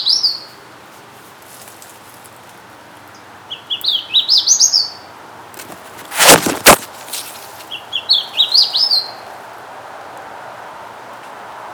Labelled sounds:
Hooded Warbler (Setophaga citrina)
- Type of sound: song